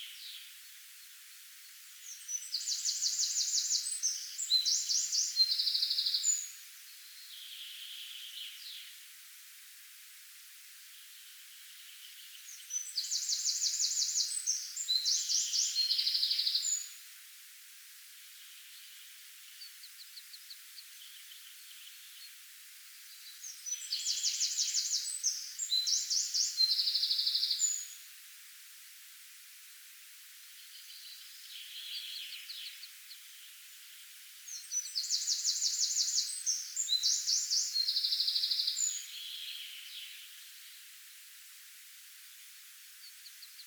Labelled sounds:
Eurasian Wren (Troglodytes troglodytes)
- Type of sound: song